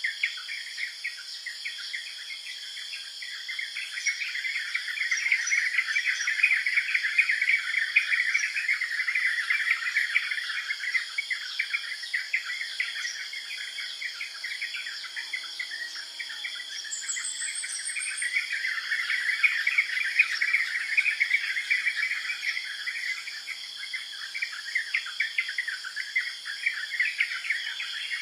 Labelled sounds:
Yellow-vented Bulbul (Pycnonotus goiavier)
- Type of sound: song